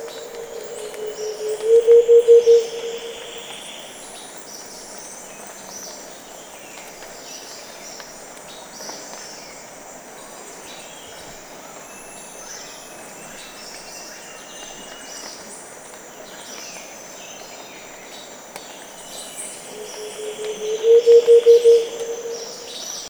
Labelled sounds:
Variegated Antpitta (Grallaria varia)
- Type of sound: canto